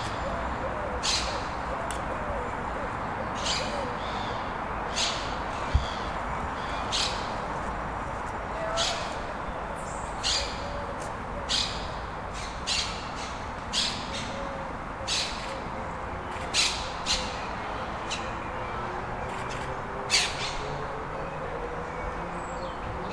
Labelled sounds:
Monk Parakeet (Myiopsitta monachus)
- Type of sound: call